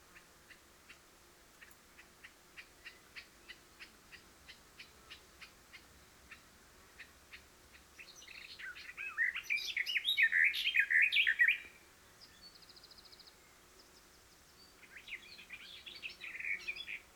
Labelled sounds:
Garden Warbler (Sylvia borin)
- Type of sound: call, song
- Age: adult
- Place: Arrondissement de Poitiers (near Vouillé), Vienne, Nouvelle-Aquitaine, France
- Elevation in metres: 140
- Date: 2011-06-13 19:30